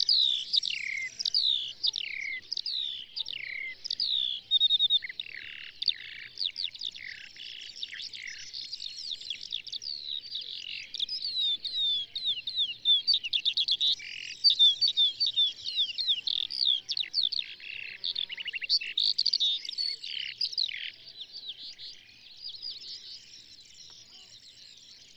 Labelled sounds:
Eurasian Skylark (Alauda arvensis)
- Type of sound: song